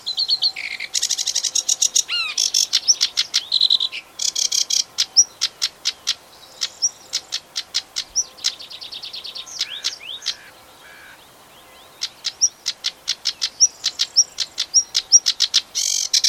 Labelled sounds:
Sedge Warbler (Acrocephalus schoenobaenus)
- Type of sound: song
- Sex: male
- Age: adult
- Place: Ig, Ljubljansko barje, Slovenia
- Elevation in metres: 280
- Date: 2021-04-25 09:00